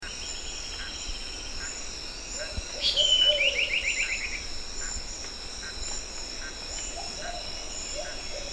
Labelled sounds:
Olivaceous Flatbill (Rhynchocyclus olivaceus)
- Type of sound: song
- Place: Itaituba, Para, Brazil
- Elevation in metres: 150
- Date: 2013-08-23 10:00